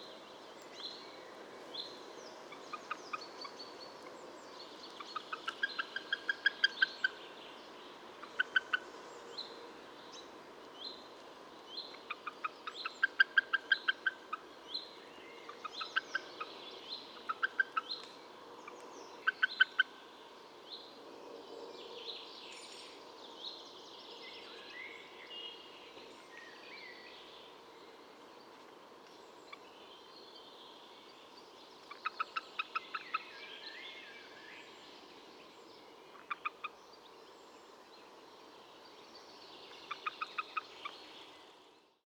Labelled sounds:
White-tailed Eagle (Haliaeetus albicilla)
- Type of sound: alarm call